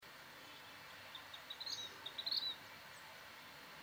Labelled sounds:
Scarlet Flycatcher (Pyrocephalus rubinus)
- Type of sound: song
- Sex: male
- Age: adult
- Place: Fusagasugá, Cundinamarca, Barrio Manila, Colombia
- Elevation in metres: 1700
- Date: 2021-08-05 18:10